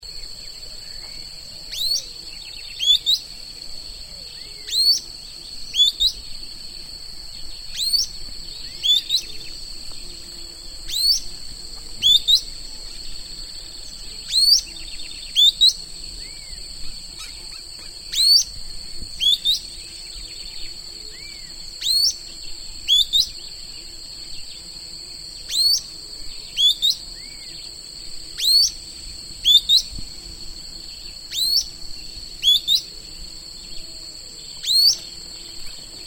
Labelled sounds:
Ochre-cheeked Spinetail (Synallaxis scutata)
- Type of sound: song
- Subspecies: whitii
- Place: Alrededores Lago Limon (Itiyuro), Salvador Mazza, Salta, Argentina
- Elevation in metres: 700
- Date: 2011-01-14 7:00